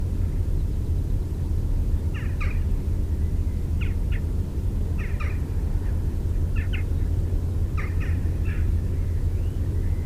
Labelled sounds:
Western Jackdaw (Coloeus monedula)
- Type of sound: call
- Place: 's-Gravenzande, Westland, Zuid-Holland, Netherlands
- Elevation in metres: 0
- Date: 2021-06-14 05:10